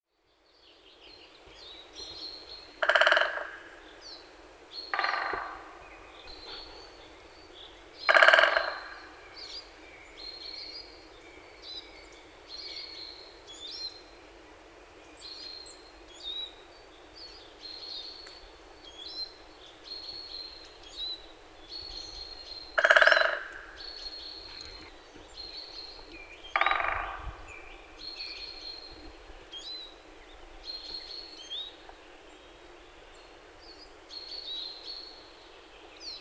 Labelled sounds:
Great Spotted Woodpecker (Dendrocopos major)
- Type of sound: drumming
- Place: Gmina Iłowo-Osada (near Iłowo-Osada), Działdowo County, Warmian-Masurian Voivodeship, Poland
- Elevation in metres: 150
- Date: 2014-03-22 10:30